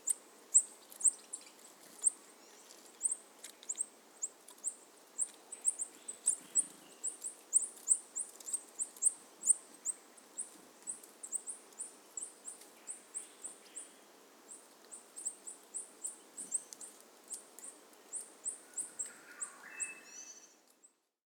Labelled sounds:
Scrubtit (Acanthornis magna)
- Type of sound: call